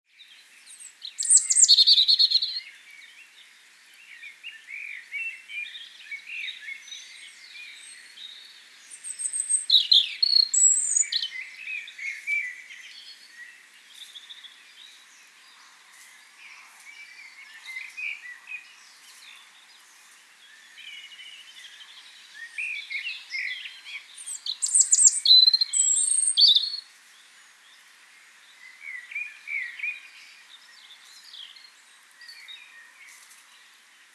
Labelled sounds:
European Robin (Erithacus rubecula)
- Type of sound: song
- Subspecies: rubecula
- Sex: male
- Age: adult
- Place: Trebišov, Košický kraj, Slovakia
- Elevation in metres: 110
- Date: 2019-04-15 11:00